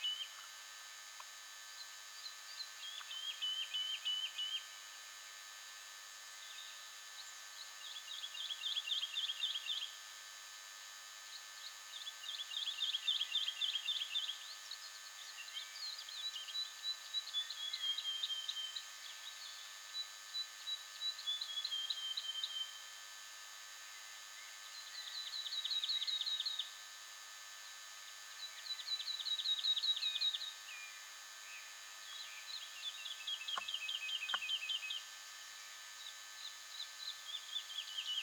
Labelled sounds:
Woodlark (Lullula arborea)
- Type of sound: song
- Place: Redlynch, Wiltshire, England, United Kingdom
- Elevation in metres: 60
- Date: 2021-05-23 10:03